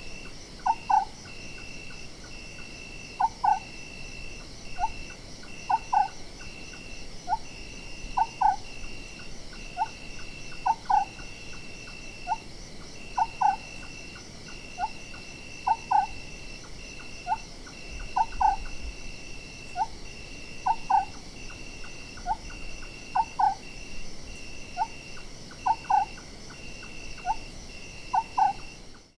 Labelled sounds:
Oriental Scops Owl (Otus sunia)
- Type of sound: call